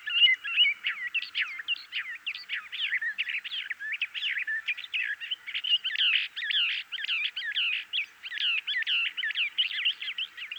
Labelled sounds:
Bendire's Thrasher (Toxostoma bendirei)
- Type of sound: song